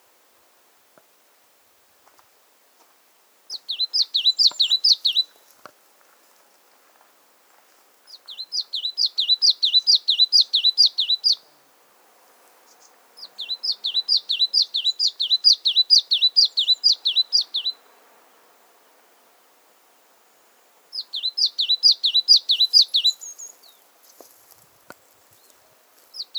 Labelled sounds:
Coal Tit (Periparus ater)
- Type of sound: song
- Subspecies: melanolophus
- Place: Almora (near Saur), Kumaon Division, Uttarakhand, India
- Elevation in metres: 2300
- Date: 2023-02-15 08:30